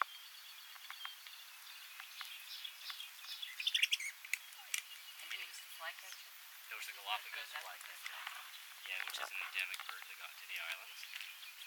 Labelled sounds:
Galapagos Flycatcher (Myiarchus magnirostris)
- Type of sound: call, song
- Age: adult
- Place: Isla Santa María (Floreana) (Cab. en Pto. Velasco Ibarra) (near Puerto Velazco Ibarra), San Cristobal, Islas Galápagos, Ecuador
- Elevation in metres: 340
- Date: 2023-01-21 09:30
- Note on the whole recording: Calls and song from single individual perched in top canopy of small tree, about 6 meters above ground. Best rendition of song begins at about 78 seconds in the recording. Recorded near the water supply for the village on the old property where the Witmer family used to live